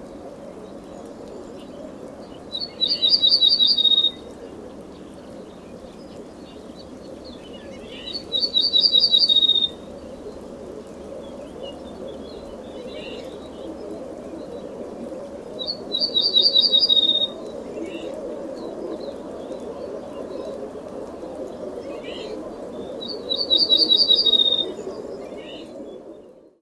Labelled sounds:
Ortolan Bunting (Emberiza hortulana)
- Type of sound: song